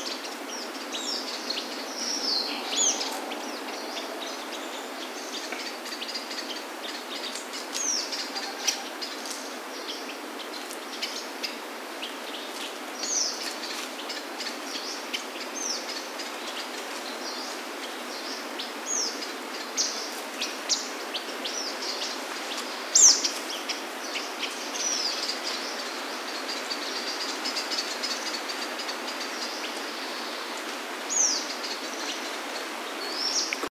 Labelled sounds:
Tawny-bellied Babbler (Dumetia hyperythra)
- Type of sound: call